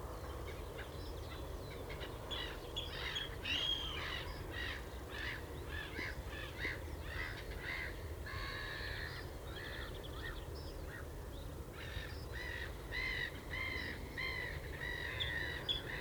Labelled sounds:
Water Rail (Rallus aquaticus)
- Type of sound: call